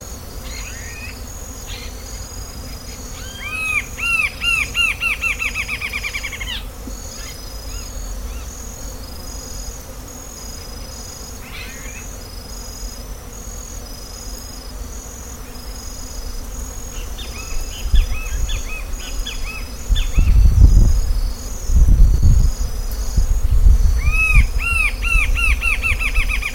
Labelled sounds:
Rufous-capped Antshrike (Thamnophilus ruficapillus)
- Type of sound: song
- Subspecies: ruficapillus
- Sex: male
- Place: São Gonçalo do Sapucaí, São Gonçalo do Sapucaí, Minas Gerais, Brazil
- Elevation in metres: 850
- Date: 2015-07-29 07:30
- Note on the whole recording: Lots of bees around